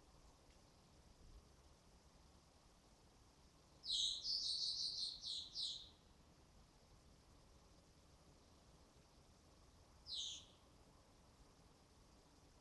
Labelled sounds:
Blue Whistling Thrush (Myophonus caeruleus)
- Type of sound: call